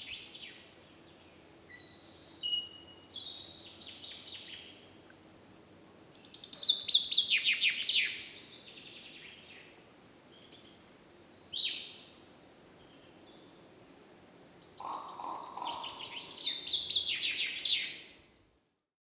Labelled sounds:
Common Chaffinch (Fringilla coelebs)
- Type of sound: song